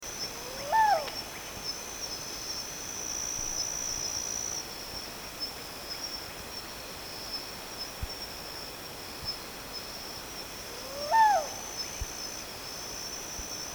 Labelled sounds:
White-browed Owl (Athene superciliaris)
- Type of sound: song
- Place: Zombitse Forest, Madagascar
- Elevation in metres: 800
- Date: 1993-10-17 20:00
- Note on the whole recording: Previously published on AVoCet as AV10312. Certainty: 100%. ID determined by: seen. GPS: Google Earth